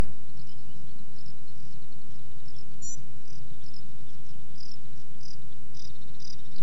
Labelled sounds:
Spotted Flycatcher (Muscicapa striata)
- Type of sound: nocturnal flight call
- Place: Tacumshane, Wexford, County Wexford, Ireland
- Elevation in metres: 0
- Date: 2022-05-14 02:00